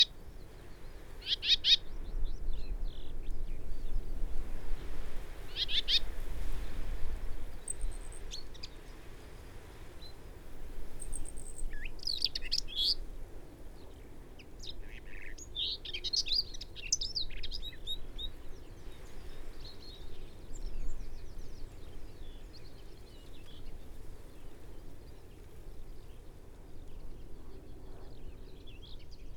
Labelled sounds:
Common Whitethroat (Curruca communis)
- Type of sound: call, song
- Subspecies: communis
- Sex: male
- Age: adult
- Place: Ryedale District (near Helperthorpe), North Yorkshire, England, United Kingdom
- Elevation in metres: 80
- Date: 2021-06-05 05:41
- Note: Whitethroat call ... song ... dpa 4060s in parabolic to MixPre3 ... not edited ... background noise